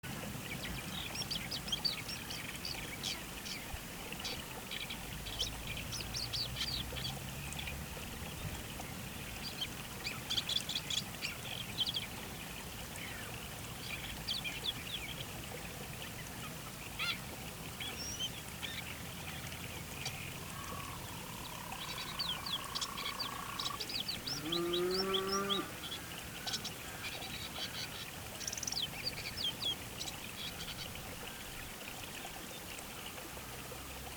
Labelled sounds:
Red-tailed Shrike (Lanius phoenicuroides)
- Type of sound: subsong
- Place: Zhanakorgan District, Kyzylorda Province, Kazakhstan
- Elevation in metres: 240
- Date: 2014-05-02 15:30